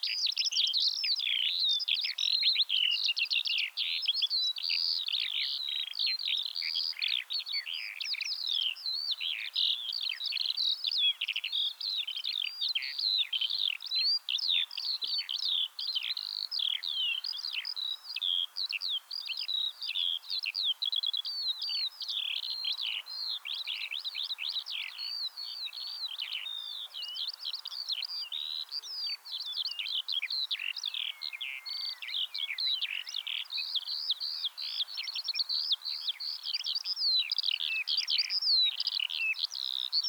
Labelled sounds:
Eurasian Skylark (Alauda arvensis)